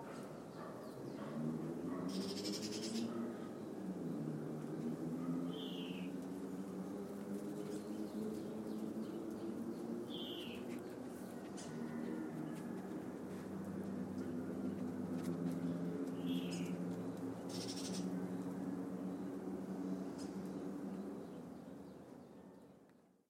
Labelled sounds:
Streak-backed Oriole (Icterus pustulatus)